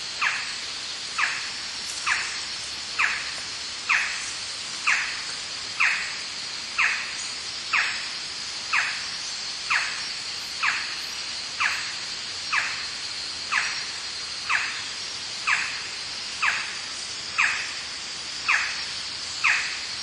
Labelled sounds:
Barred Forest Falcon (Micrastur ruficollis)
- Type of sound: call